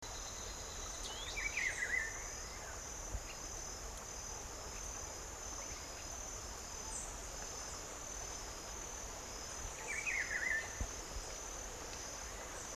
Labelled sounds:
Rufous-browed Peppershrike (Cyclarhis gujanensis)
- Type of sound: song
- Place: Dianópolis, Tocantins State, Brazil
- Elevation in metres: 600
- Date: 2008-05-19 16:30